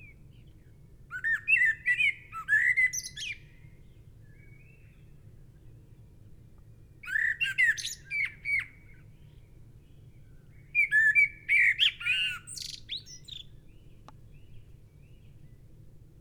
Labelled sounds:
Common Blackbird (Turdus merula)
- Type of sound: song